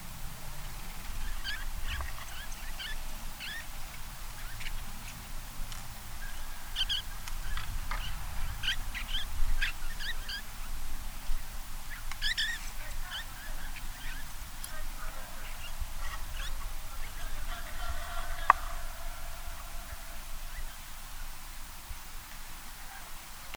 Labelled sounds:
Raimondi's Yellow Finch (Sicalis raimondii)
- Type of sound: call